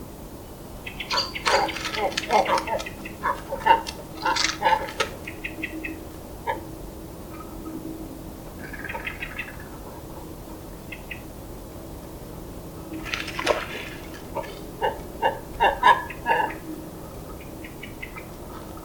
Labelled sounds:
Great Cormorant (Phalacrocorax carbo)
- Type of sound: alarm call
- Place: Zaragoza (near La Alfranca), Zaragoza, Aragón, Spain
- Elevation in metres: 180
- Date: 2022-01-04 18:00